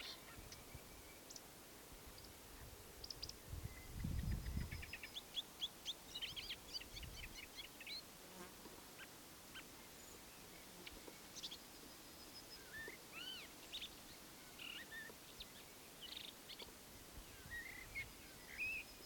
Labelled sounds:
Red-backed Shrike (Lanius collurio)
- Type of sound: song